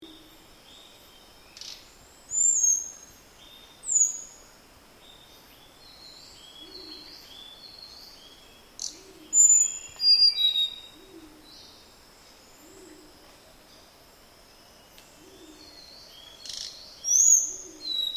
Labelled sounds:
White-throated Jungle Flycatcher (Vauriella albigularis)
- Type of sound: song
- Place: Negros; Patag, Philippines
- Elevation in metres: 840
- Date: 2010-05-16
- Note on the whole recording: Previously published on AVoCet as AV10822. Certainty: 100%. ID determined by: not specifically indicated; recordist normally sees birds recorded and indicates if any question. GPS: recordist's estimate